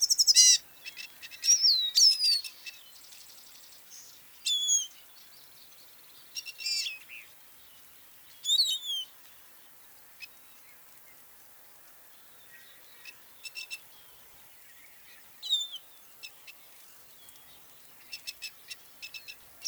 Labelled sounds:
Lesser Goldfinch (Spinus psaltria)
- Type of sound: call